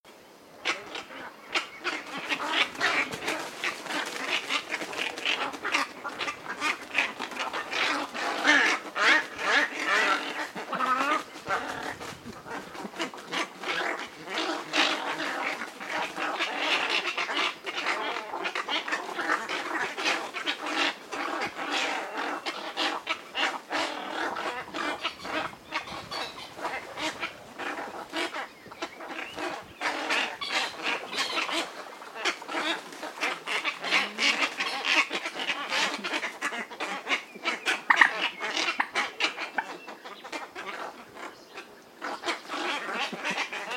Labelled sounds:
Western Cattle Egret (Bubulcus ibis)
- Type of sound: call
- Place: S´Albufera, Mallorca, Spain
- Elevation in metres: 0
- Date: 2018-04-08 18:00
- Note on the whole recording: two birds fighting